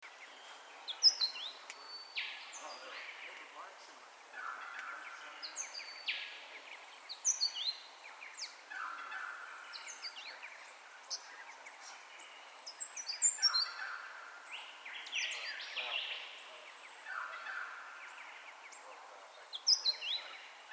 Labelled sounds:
Mistletoebird (Dicaeum hirundinaceum)
- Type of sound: song
- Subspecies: hirundinaceum
- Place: Gulpa Island State Forest, NSW, Australia
- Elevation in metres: 100
- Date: 2009-11-02